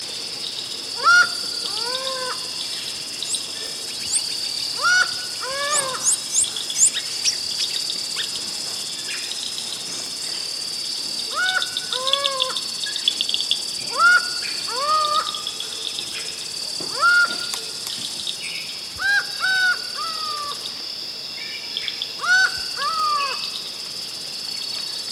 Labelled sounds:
Laughing Falcon (Herpetotheres cachinnans)
- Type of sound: song
- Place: Campamento La Trampa, Tachira 1000 -, Venezuela
- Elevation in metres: 1300
- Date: 2000-08-01 18:00